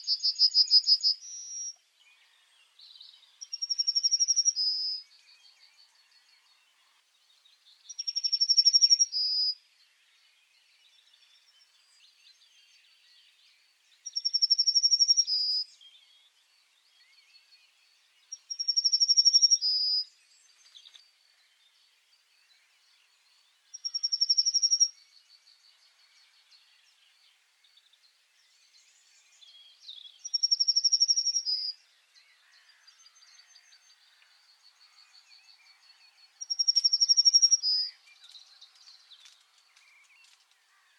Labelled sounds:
Yellowhammer (Emberiza citrinella)
- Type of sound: song
- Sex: male
- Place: Fermanville, Manche, Normandie, France
- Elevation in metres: 80
- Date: 2018-06-04 15:00